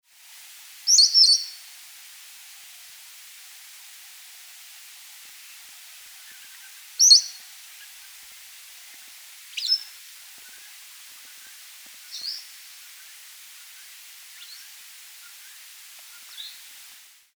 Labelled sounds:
Meyer's Parrot (Poicephalus meyeri)
- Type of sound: call
- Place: Kasanka National Park, Zambia
- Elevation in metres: 1200
- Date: 2020-06-20